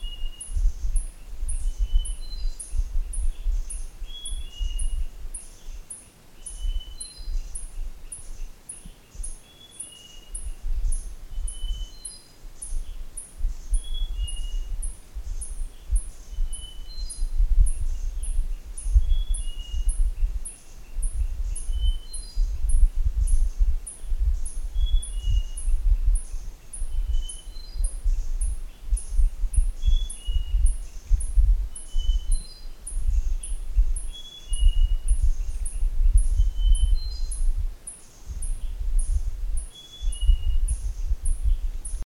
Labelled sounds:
Slaty-backed Nightingale-Thrush (Catharus fuscater)
- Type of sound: song